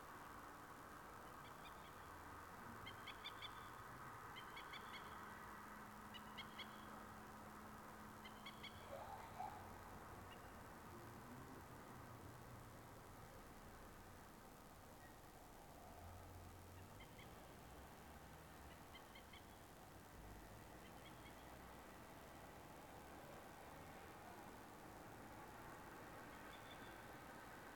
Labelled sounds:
Eurasian Coot (Fulica atra)
- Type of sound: nocturnal flight call
- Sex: male
- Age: adult
- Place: Great Britain (near Highbridge), Somerset, England, United Kingdom
- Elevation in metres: 10
- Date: 2021-05-31 00:33